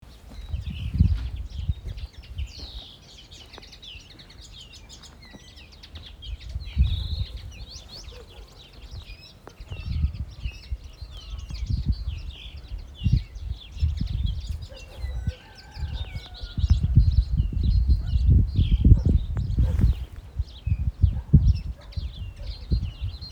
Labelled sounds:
Common Linnet (Linaria cannabina)
- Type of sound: song
- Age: adult
- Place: v. Kovpakivka, Mahdalynivs'kyi district, Dnipropetrovs'ka oblast, Ukraine
- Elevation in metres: 80
- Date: 2021-03-21 11:00
- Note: Small flock of 5-7 birds on the garden tree on the height about 3-4 meters